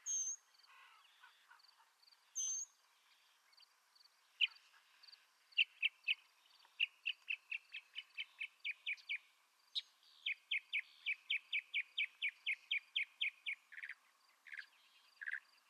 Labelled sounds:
Northern Mockingbird (Mimus polyglottos)
- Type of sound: song